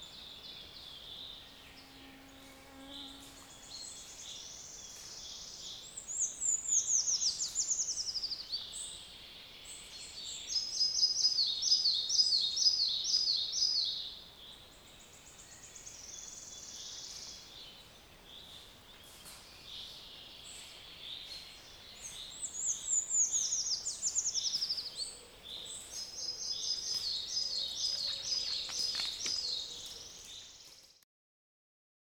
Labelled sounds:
Red-breasted Flycatcher (Ficedula parva)
- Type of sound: song